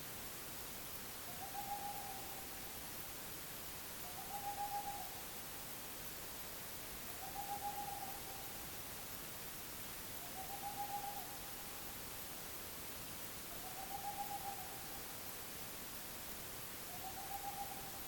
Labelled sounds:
Boreal Owl (Aegolius funereus)